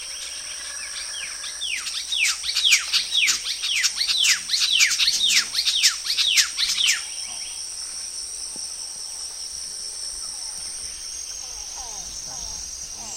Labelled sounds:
Brown Tit-Babbler (Macronus striaticeps)
- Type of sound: call